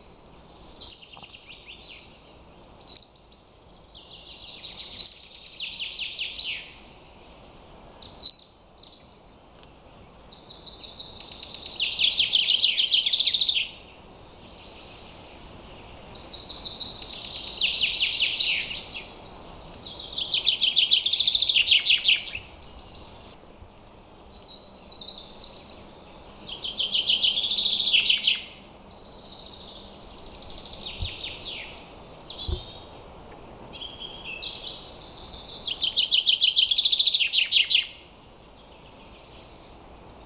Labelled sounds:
Common Chaffinch (Fringilla coelebs)
- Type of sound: song